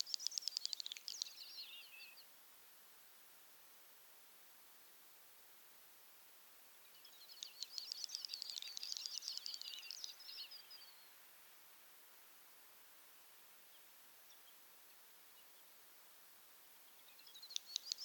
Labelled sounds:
Great Snipe (Gallinago media)
- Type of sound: song